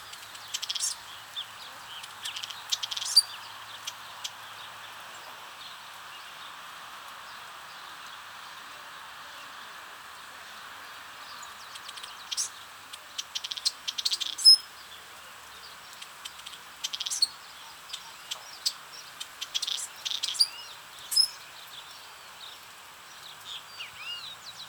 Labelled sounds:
Dinelli's Doradito (Pseudocolopteryx dinelliana)
- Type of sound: song
- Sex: male
- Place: Laguna Setubal, margen derecho, Santa Fe, Argentina
- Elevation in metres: 12
- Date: 2009-09-20 17:30
- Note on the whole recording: Grabación original filtrada con filtro "pasa altos" a 1740 Hz -6 dB y 777 Hz -6 dB para reducir voces humanas y ruidos de vehículos, luego amplificado. Hábitat: costa de la laguna con vegetación de denso "juncal" (Schoenoplectus californicus), además había sauce criollo (Salix humboldtiana), aliso de río (Tessaria integrifolia), guacos (Mikania spp.), margarita de bañado (Senecio bonariensis), duraznillos y falsa verdolaga (Ludwigia spp.), saeta (Sagittaria montevidensis), repollito del agua (Pistia stratiotes), camalote (Eichhornia crassipes) y helechito de agua (Azolla filiculoides). El macho se posaba en lo alto de los juncos y emitía la vocalización, luego volvía hacia el probable lugar de nidificación. Dos parejas en el lugar. Trabajo enviado a consideración para publicar en la revista Nuestras Aves